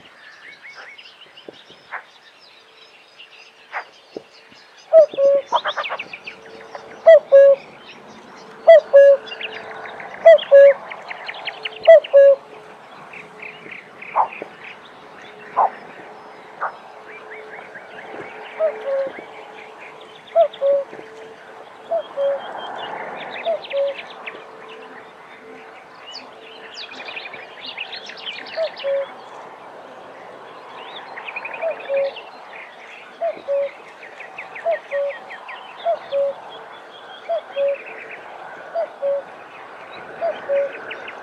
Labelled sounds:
Common Cuckoo (Cuculus canorus)
- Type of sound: call, excitation call, song
- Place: Vauvert, Gard, Languedoc-Roussillon, France
- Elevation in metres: 0
- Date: 2017-05-12 06:30